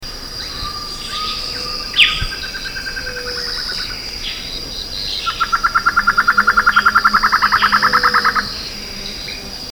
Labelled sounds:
Amazonian Antshrike (Thamnophilus amazonicus)
- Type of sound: song
- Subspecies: amazonicus
- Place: Dekma, Santa Cruz, Bolivia
- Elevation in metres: 220
- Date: 2017-09-15 07:30
- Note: After help of Peter Boesman concluded it is Amazonian Antshrike. There were several males calling